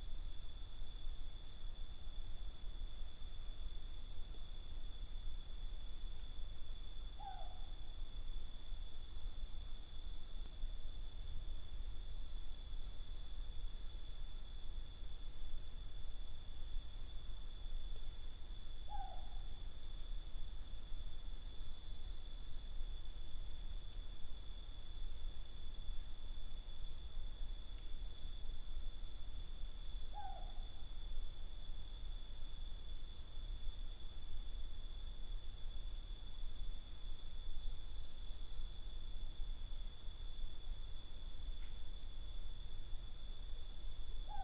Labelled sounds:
Collared Scops Owl (Otus lettia)
- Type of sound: song